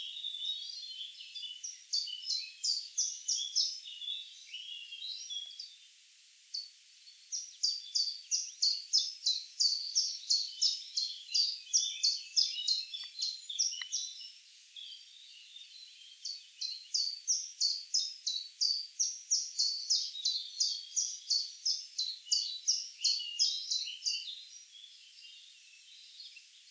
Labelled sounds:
Common Chiffchaff (Phylloscopus collybita)
- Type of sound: song
- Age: adult
- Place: Gmina Podegrodzie (near Stary Sącz), nowosądecki, Małopolskie, Poland
- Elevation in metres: 300
- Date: 2020-06-19 12:00